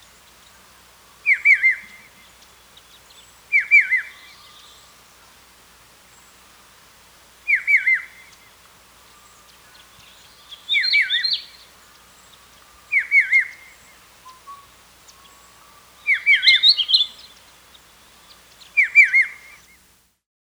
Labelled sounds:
Black-headed Shrike-babbler (Pteruthius rufiventer)
- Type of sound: song